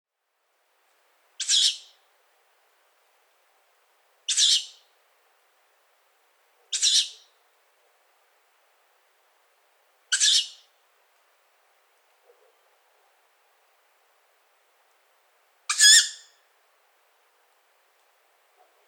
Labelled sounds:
Tawny Owl (Strix aluco)
- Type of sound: begging call
- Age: juvenile
- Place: Działdowo (near Księży Dwór), działdowski, warmińsko-mazurskie, Poland
- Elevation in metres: 150
- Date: 2015-07-02 23:30